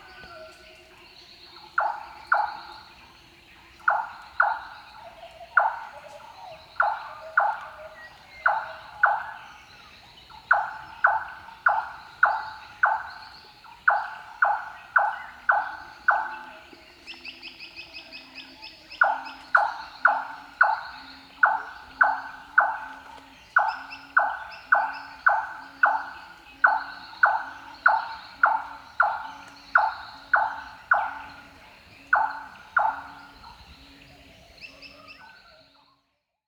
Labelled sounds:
Large-tailed Nightjar (Caprimulgus macrurus)
- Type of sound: song